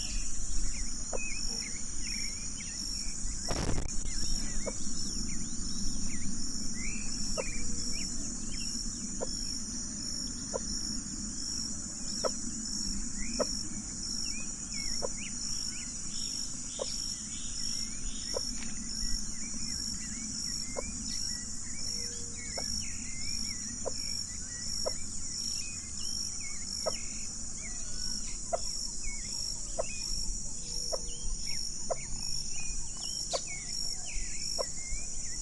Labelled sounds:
Common Gallinule (Gallinula galeata)
- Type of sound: call